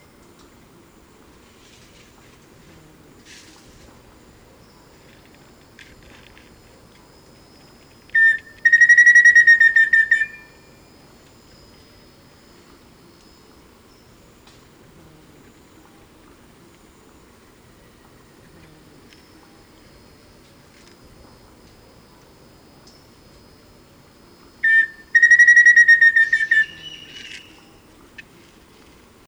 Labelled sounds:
Black-faced Antthrush (Formicarius analis)
- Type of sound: song